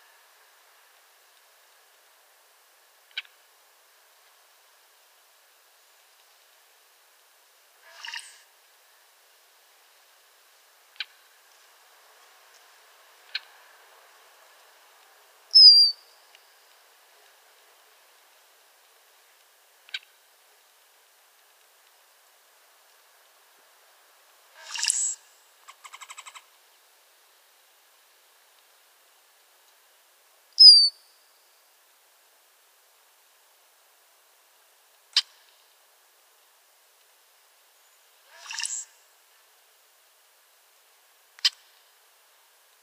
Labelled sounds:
Brewer's Blackbird (Euphagus cyanocephalus)